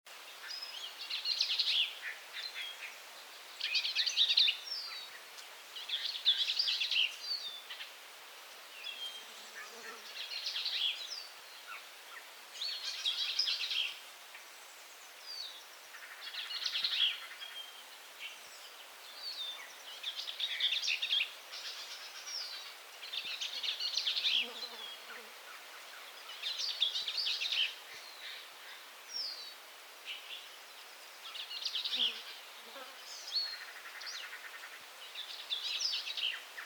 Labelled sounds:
Bell's Vireo (Vireo bellii)
- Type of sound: song
- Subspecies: pusillus
- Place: Meling Ranch, Sierra San Pedro Martir, Baja California, Mexico
- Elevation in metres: 600
- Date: 2006-05-08